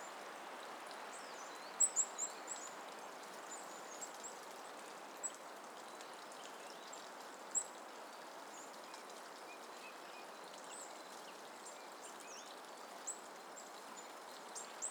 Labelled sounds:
Coal Tit (Periparus ater)
- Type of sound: call